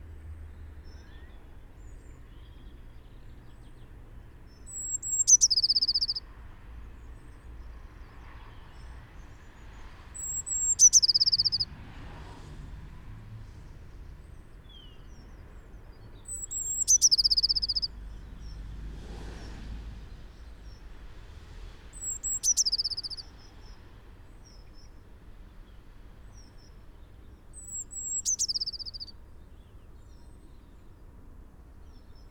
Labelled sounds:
Eurasian Blue Tit (Cyanistes caeruleus)